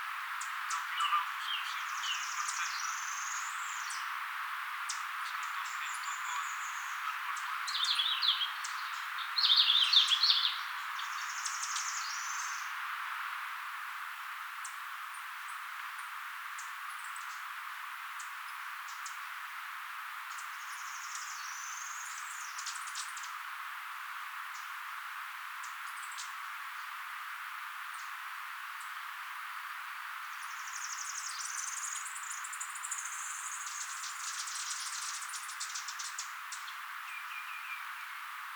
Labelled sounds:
Ashy-throated Bush Tanager (Chlorospingus canigularis)
- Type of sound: song